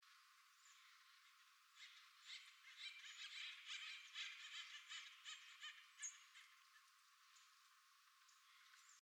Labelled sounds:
Acorn Woodpecker (Melanerpes formicivorus)
- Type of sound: song
- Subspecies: formicivorus
- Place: Coconino National Forest (near Payson), Coconino County, Arizona, United States
- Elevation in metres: 2300
- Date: 2019-08-24 06:50